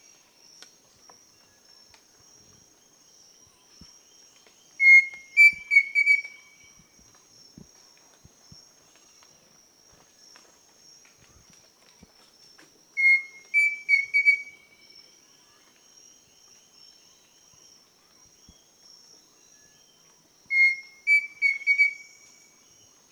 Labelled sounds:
Pavonine Cuckoo (Dromococcyx pavoninus)
- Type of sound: song